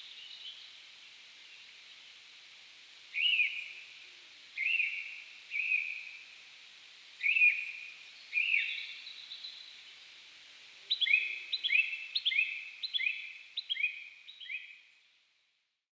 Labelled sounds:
Song Thrush (Turdus philomelos)
- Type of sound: song